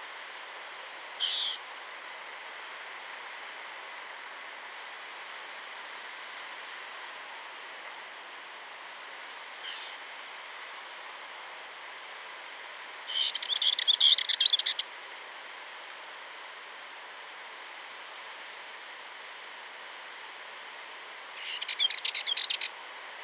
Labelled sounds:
Dartford Warbler (Curruca undata)
- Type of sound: song